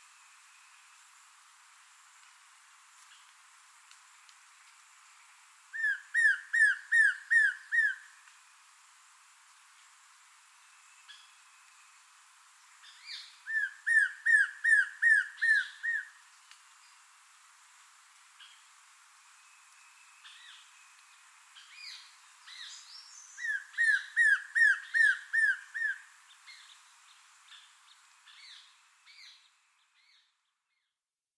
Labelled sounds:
White-bearded Antshrike (Biatas nigropectus)
- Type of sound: song